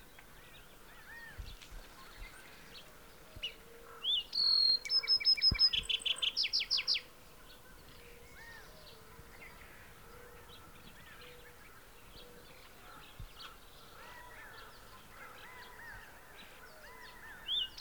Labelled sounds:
Lark Sparrow (Chondestes grammacus)
- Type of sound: song